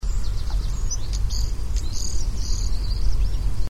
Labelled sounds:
European Stonechat (Saxicola rubicola)
- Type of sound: alarm call
- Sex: female
- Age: adult
- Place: Chaam, Alphen-Chaam, North Brabant, Netherlands
- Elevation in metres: 10
- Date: 2023-04-09 11:00